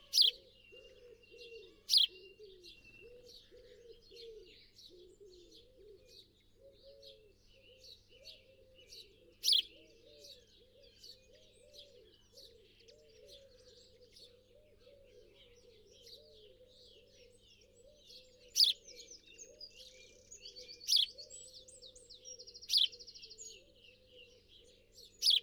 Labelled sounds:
House Sparrow (Passer domesticus)
- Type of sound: call